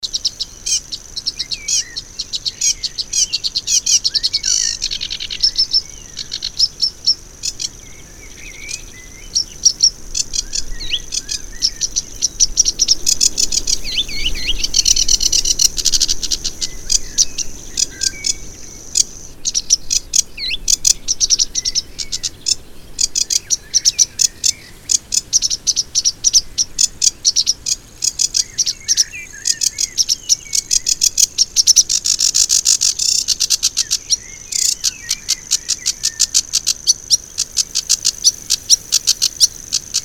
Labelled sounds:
Sedge Warbler (Acrocephalus schoenobaenus)
- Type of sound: song
- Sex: male
- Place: Dervaig, Argyll and Bute, Scotland, United Kingdom
- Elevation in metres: 0
- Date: 2011-05-01 05:20
- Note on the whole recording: Sedge warbler singing in a reedbed ... grasshopper warbler nearby ... parabolic used